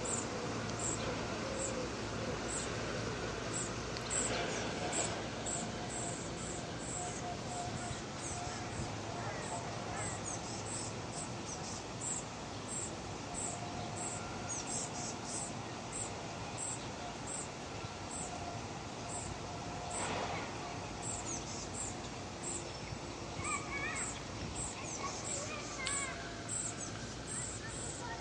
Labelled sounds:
European Pied Flycatcher (Ficedula hypoleuca)
- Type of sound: begging call